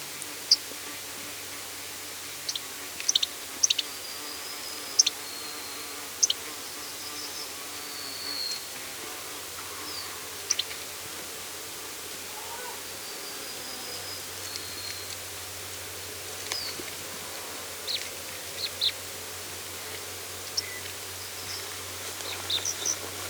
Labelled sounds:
Pine Bunting (Emberiza leucocephalos)
- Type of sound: flight call
- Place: Kabansky District, Buryatiya Republits, Russian Federation
- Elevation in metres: 460
- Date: 2019-06-22 05:00